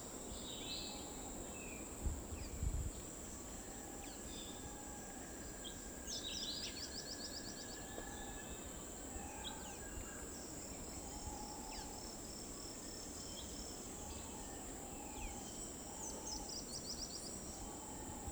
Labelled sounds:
Grey Elaenia (Myiopagis caniceps)
- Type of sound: song